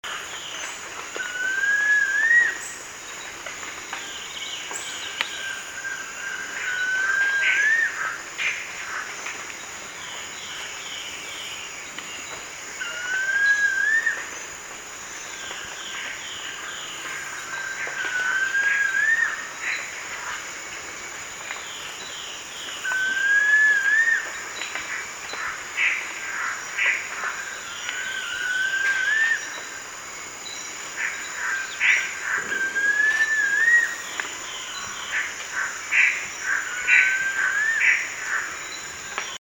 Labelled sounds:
Rufous-tailed Flatbill (Ramphotrigon ruficauda)
- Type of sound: song
- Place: Pakaas Palafitas Lodge, RO, Brazil
- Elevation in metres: 120
- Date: 2003-03-28 06:48
- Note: Terra firme forest, c. 25 km south of Pakaas Palafitas Lodge